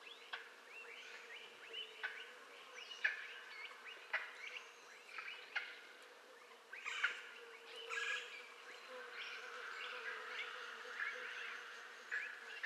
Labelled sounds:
Rufous-bellied Chachalaca (Ortalis wagleri)
- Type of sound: call